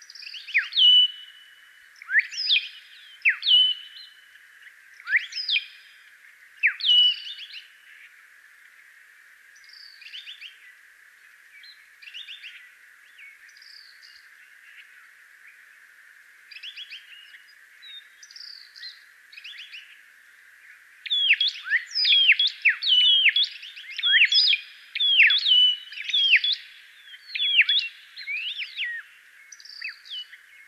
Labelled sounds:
Scrub Blackbird (Dives warczewiczi)
- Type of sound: song